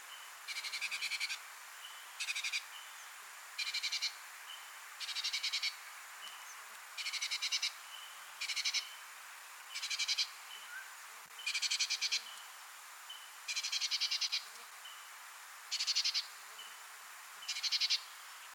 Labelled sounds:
Oak Titmouse (Baeolophus inornatus)
- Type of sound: call